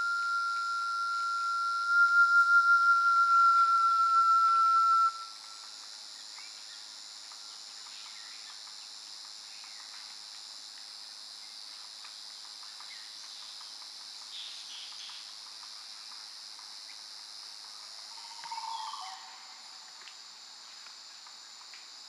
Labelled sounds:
Brazilian Tinamou (Crypturellus strigulosus)
- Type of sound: song
- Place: Parauapebas, Parauapebas, Pará, Brazil
- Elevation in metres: 700
- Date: 2015-07-17 18:00